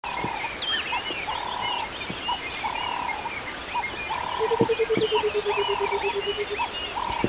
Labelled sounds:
Burchell's Coucal (Centropus burchellii)
- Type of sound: song
- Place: Bushbuckridge, Ehlanzeni, Mpumalanga, South Africa
- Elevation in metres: 400
- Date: 2017-10-19 5:30